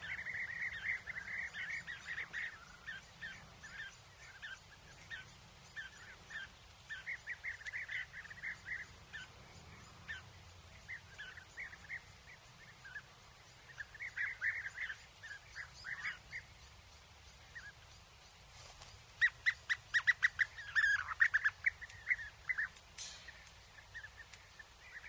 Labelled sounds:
European Bee-eater (Merops apiaster)